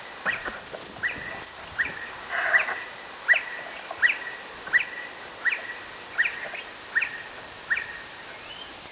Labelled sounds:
Sand Partridge (Ammoperdix heyi)
- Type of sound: song
- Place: Dead Sea Region, Be'er Sheva, South District, Israel
- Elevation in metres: -270
- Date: 2016-04-10 18:06